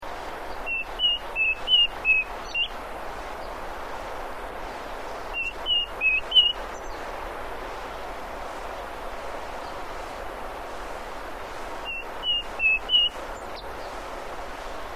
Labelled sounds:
Chiguanco Thrush (Turdus chiguanco)
- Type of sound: song
- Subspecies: chiguanco
- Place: Obrajes, 40 minutes downstream from Pelechuco, La Paz 3300 -, Bolivia
- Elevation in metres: 3500
- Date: 1994-01-13 11:00